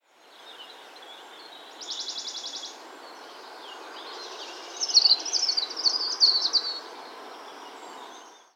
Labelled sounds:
European Robin (Erithacus rubecula)
- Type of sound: song
- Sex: male
- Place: Gatuzières, Lozère, Occitanie, France
- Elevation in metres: 800
- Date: 2020-06-27 07:30